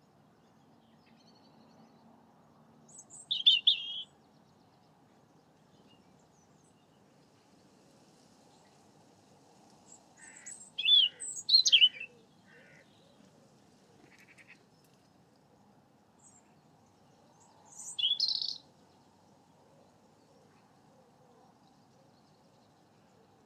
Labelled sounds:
European Robin (Erithacus rubecula)